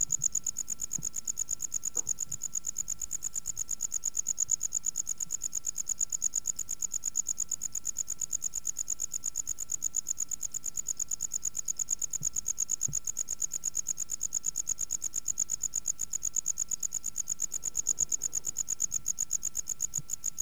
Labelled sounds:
Indian House Cricket (Gryllodes sigillatus)
- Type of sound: calling song
- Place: Bangkok, Lardphrao, northern suburbs of Bangkok (near Poonsiri Village), Thailand
- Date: 1988-06-08